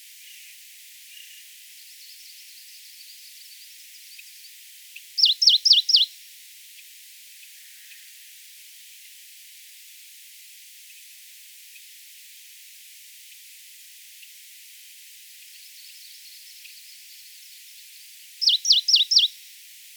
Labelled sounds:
Dusky Warbler (Phylloscopus fuscatus)
- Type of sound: song